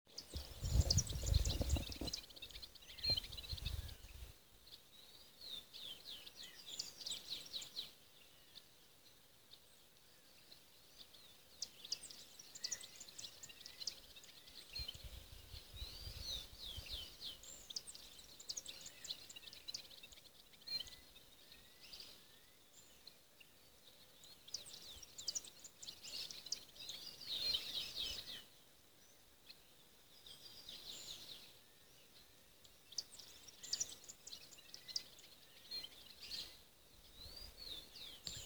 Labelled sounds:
Golden-rumped Euphonia (Chlorophonia cyanocephala)
- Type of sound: song
- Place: Poções, Bahia, Brazil
- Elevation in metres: 1000
- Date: 2016-10-27 05:00